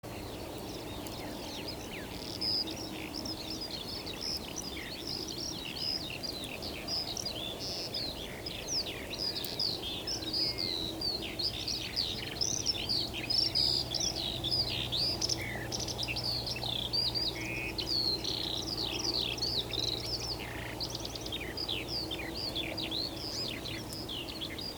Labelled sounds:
Eurasian Skylark (Alauda arvensis)
- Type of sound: song
- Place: Abzelilovskiy rayon, Respublika Bashkortostan, Russian Federation
- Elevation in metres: 400
- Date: 2016-05-06 08:30